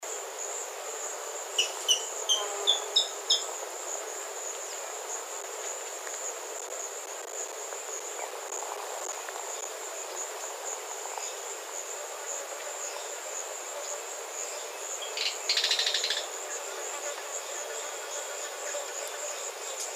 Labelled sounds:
Black Manakin (Xenopipo atronitens)
- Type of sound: call
- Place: Pousada Rio Azul, PA, Brazil
- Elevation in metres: 230
- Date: 2007-07-30 10:40